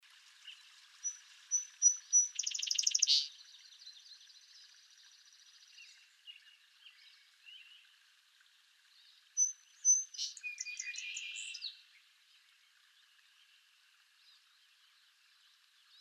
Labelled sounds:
Song Sparrow (Melospiza melodia)
- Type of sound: song
- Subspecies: montana
- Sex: male
- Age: adult
- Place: Lower Penstemon CG, South Hills, Idaho, United States
- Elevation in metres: 2000
- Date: 2018-06-12 18:49
- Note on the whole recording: receding into the distance